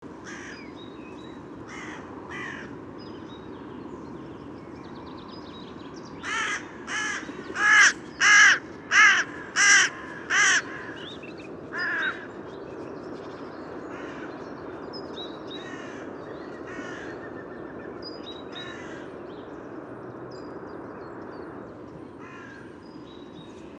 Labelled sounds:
Carrion Crow (Corvus corone)
- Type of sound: flight call
- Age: adult
- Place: Paris, Arrondissement de Paris, Île-de-France, France
- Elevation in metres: 50
- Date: 2020-03-08 07:30